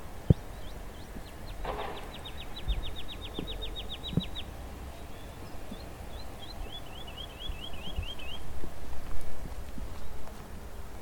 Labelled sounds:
Woodlark (Lullula arborea)
- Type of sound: song